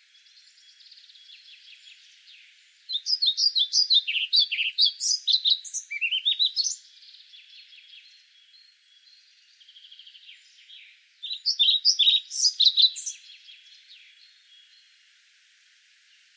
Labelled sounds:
European Pied Flycatcher (Ficedula hypoleuca)
- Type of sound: song